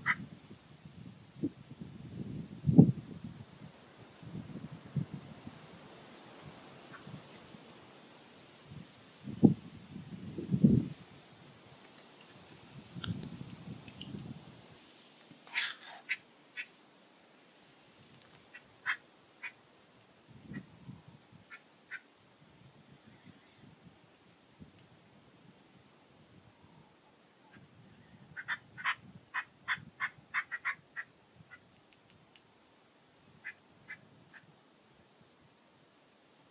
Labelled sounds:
Terrestrial Brownbul (Phyllastrephus terrestris)
- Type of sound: call